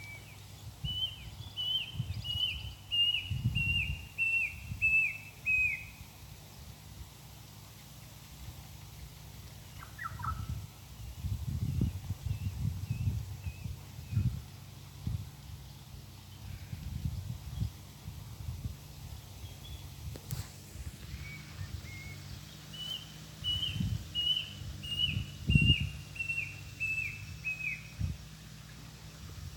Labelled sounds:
Brush Cuckoo (Cacomantis variolosus)
- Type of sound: call
- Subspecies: variolosus
- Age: adult
- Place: Muirhead, City of Darwin, Northern Territory, Australia
- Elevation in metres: 20
- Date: 2021-12-12 10:03
- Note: two cuckoos heard, one in background